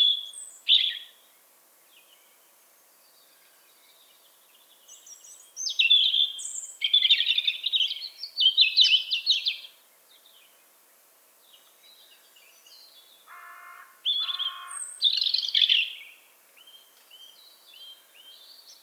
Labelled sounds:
European Robin (Erithacus rubecula)
- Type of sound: song